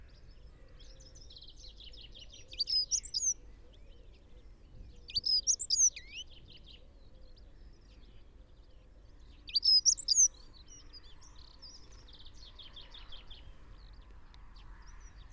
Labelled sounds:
Dunnock (Prunella modularis)
- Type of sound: song
- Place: Ryedale District (near Helperthorpe), North Yorkshire, England, United Kingdom
- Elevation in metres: 80
- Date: 2017-03-11 07:45